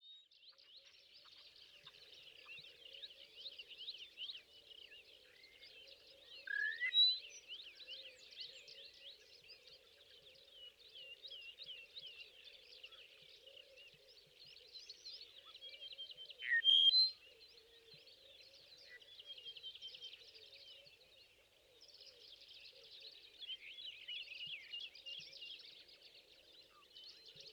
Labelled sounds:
Dupont's Lark (Chersophilus duponti)
- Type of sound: call
- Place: Páramos del Duratón (near Burgomillodo), Segovia, Castilla y León, Spain
- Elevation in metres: 1000
- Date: 2022-05-06 07:00